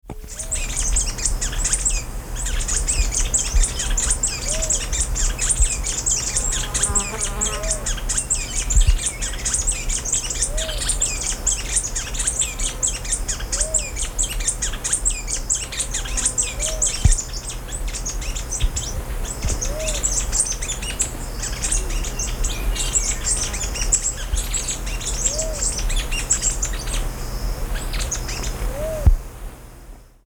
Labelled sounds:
Lina's Sunbird (Aethopyga linaraborae)
- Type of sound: song
- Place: Mount Pasian, Bislig, East Mindanao, Philippines
- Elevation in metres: 1000
- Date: 1998-03-12 11:00